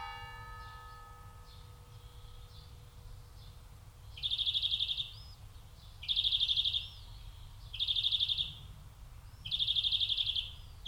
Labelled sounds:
European Greenfinch (Chloris chloris)
- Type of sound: song